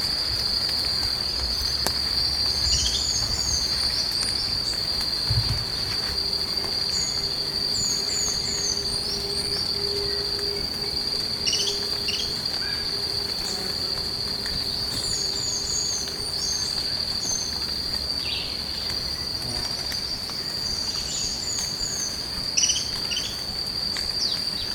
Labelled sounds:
Drab-breasted Bamboo Tyrant (Hemitriccus diops)
- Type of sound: song